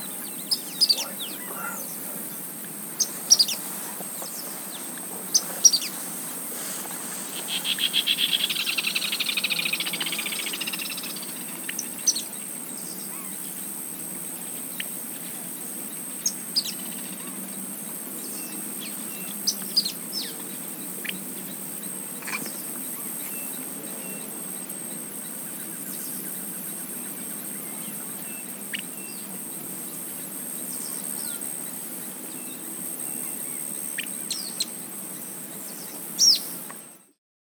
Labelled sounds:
River Tyrannulet (Serpophaga hypoleuca)